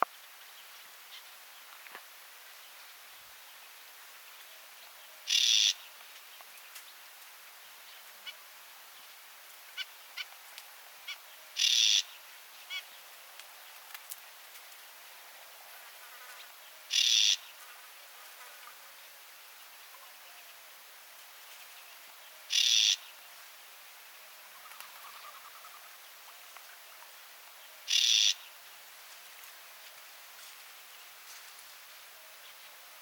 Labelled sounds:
Eurasian Reed Warbler (Acrocephalus scirpaceus)
- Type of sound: call
- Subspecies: fuscus
- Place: Azraq Wetlands Reserve (near Azraq), Azraq Sub-District, Zarqa Governorate, Jordan
- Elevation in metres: 500
- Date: 2022-04-16 11:10